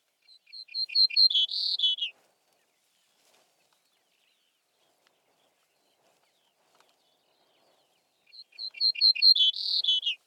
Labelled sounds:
Grey-necked Bunting (Emberiza buchanani)
- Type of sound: song
- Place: Urzhar District, East Kazakhstan Region, Kazakhstan
- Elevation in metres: 1500
- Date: 2014-05-25 10:30